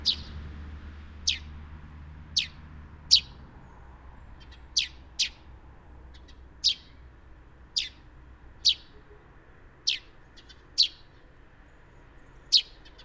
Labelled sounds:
Eurasian Tree Sparrow (Passer montanus)
- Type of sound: call
- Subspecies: montanus
- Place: Ryedale District, North Yorkshire, England, United Kingdom
- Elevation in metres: 80
- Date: 2018-12-28 07:58